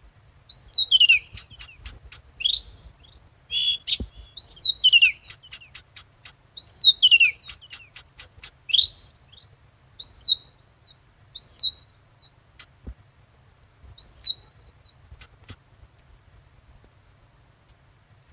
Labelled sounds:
Blyth's Reed Warbler (Acrocephalus dumetorum)